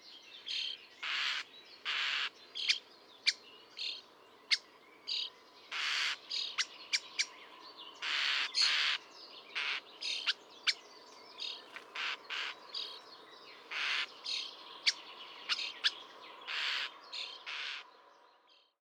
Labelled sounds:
Common Starling (Sturnus vulgaris)